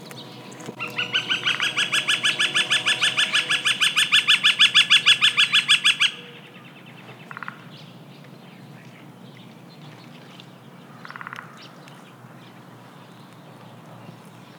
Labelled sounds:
Northern Flicker (Colaptes auratus)
- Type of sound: call
- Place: 4th and Juniper, Boulder, Boulder County, Colorado, United States
- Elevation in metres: 1700
- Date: 2013-04-03 07:32
- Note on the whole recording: Long call given 3 times. Low freq E-M hum/road noise below 100Hz filtered